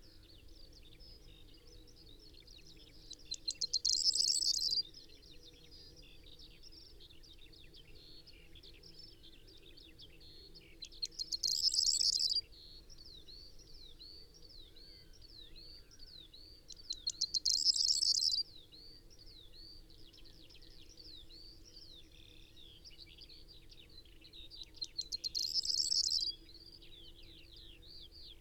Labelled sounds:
Corn Bunting (Emberiza calandra)
- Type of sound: song